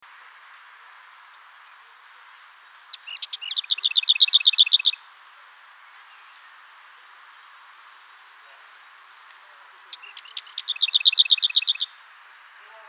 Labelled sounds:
Lesser Whitethroat (Curruca curruca)
- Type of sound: song
- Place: Holskottelanden, Enschede, Overijssel, Netherlands
- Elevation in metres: 40
- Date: 2017-05-27 16:31
- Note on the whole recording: This adds to my collection "In the Garden" series